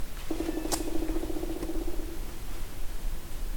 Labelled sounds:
Pileated Woodpecker (Dryocopus pileatus)
- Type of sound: drumming
- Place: Adirondack Mountains (near Wilmington), Essex County, New York, United States
- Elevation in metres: 300
- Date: 2021-06-30 08:00